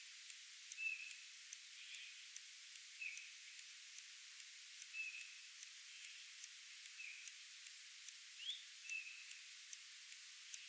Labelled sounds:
Eurasian Bullfinch (Pyrrhula pyrrhula)
- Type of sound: call